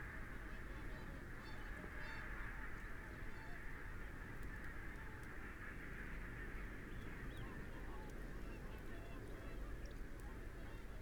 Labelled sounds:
Barnacle Goose (Branta leucopsis)
- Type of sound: call, flight call
- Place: Caerlaverock, Dumfries and Galloway, Scotland, United Kingdom
- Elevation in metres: 10
- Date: 2022-01-28 13:30
- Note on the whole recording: Barnacle geese calls ... dpa 4060s in parabolic to MixPre3 ... not edited ... background noise ... from a hide